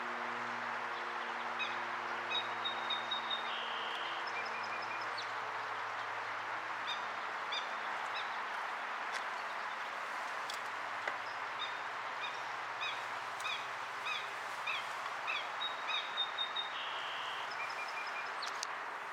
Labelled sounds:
Red-shouldered Hawk (Buteo lineatus)
- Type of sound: call